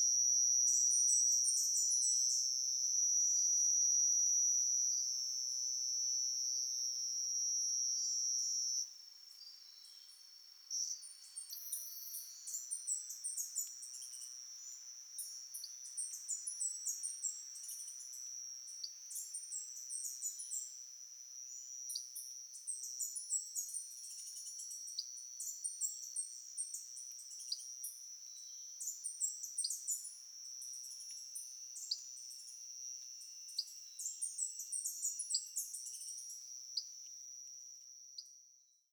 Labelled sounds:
Orange-billed Sparrow (Arremon aurantiirostris)
- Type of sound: song